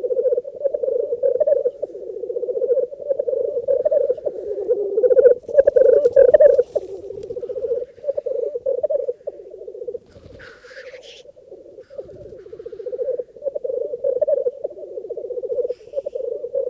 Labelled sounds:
Black Grouse (Lyrurus tetrix)
- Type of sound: display